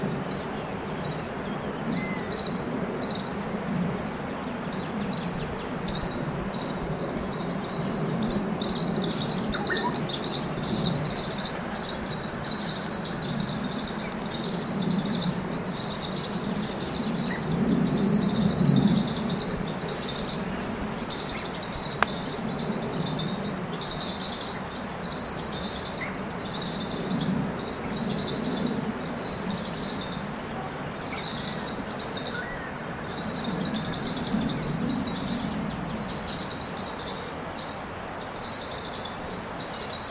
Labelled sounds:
Spectacled Parrotlet (Forpus conspicillatus)
- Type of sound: call
- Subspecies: conspicillatus
- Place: Tocaima, Cundinamarca, Colombia
- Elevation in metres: 400
- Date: 2018-08-19 08:28